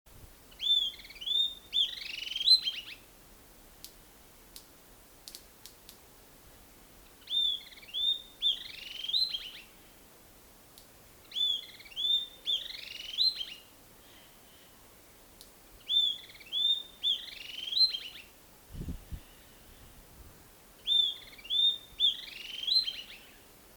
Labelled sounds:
Southern Antpipit (Corythopis delalandi)
- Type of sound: song
- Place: Atibaia, São Paulo, Brazil
- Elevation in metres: 800
- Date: 2013-07-29 14:30